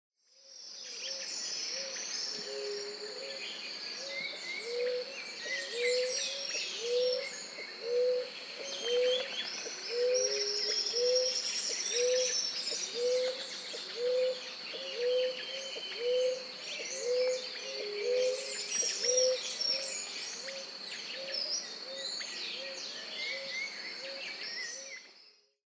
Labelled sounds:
Ruddy Ground Dove (Columbina talpacoti)
- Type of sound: song
- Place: Parque Natural Augusto Rushi, São José dos Campos, SP, Brazil
- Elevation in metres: 750
- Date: 2014-12-31 07:30